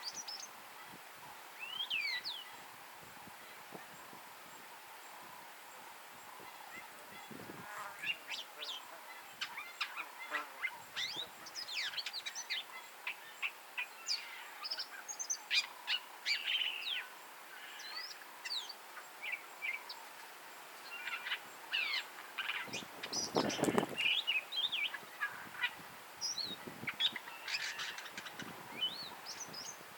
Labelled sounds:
Mocking Cliff Chat (Thamnolaea cinnamomeiventris)